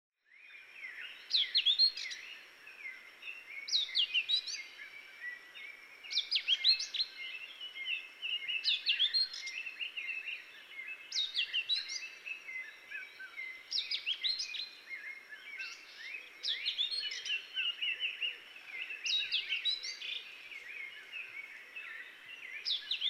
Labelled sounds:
Ashy Flycatcher (Muscicapa caerulescens)
- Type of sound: song
- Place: Kabompo gorge, North-Western province, Zambia
- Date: 2019-09-17 05:45